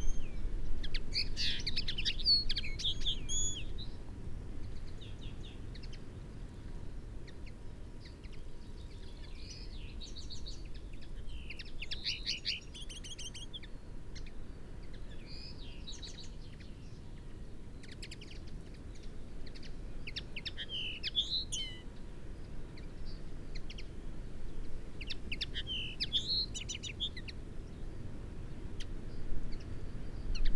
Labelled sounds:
Common Linnet (Linaria cannabina)